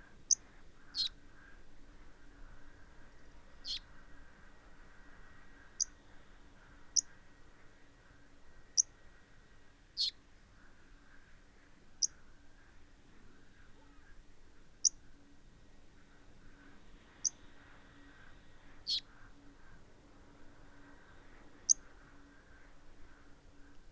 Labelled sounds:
Corn Bunting (Emberiza calandra)
- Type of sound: call